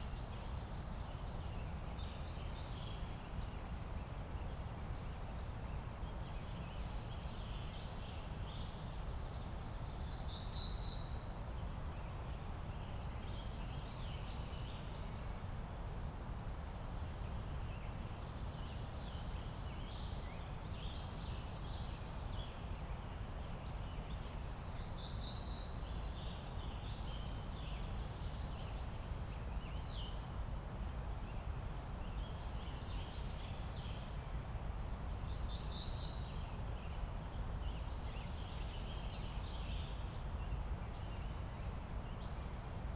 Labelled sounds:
Black-throated Grey Warbler (Setophaga nigrescens)
- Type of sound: song